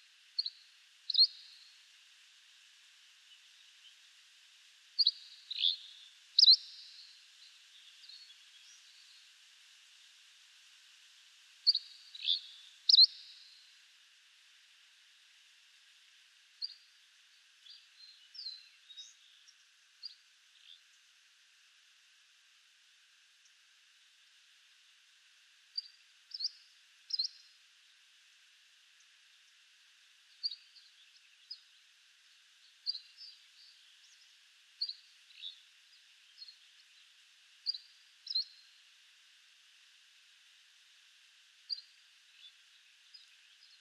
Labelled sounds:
American Dusky Flycatcher (Empidonax oberholseri)